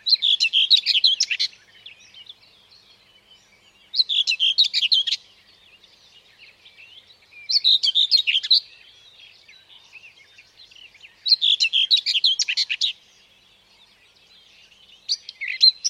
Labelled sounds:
Common Whitethroat (Curruca communis)
- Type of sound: song